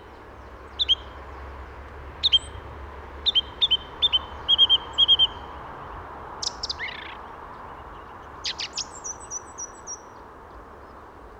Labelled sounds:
Song Thrush (Turdus philomelos)
- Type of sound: song